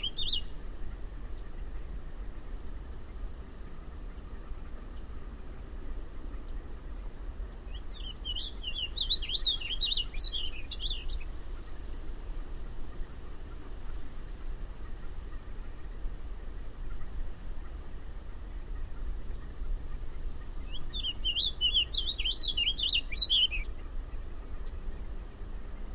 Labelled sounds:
Grey-crowned Yellowthroat (Geothlypis poliocephala)
- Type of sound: song